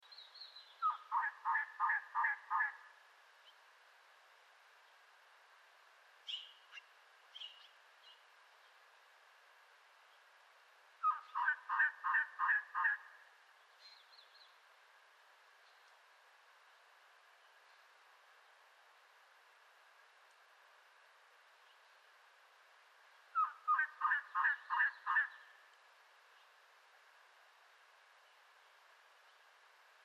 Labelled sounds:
Elegant Trogon (Trogon elegans)
- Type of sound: song
- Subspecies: canescens
- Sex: male
- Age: adult
- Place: South Fork Cave Creek Canyon, Chiricahua Mountains, Cochise County, Arizona, United States
- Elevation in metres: 1500
- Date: 2020-04-16 08:30
- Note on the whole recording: male calling from medium height while foraging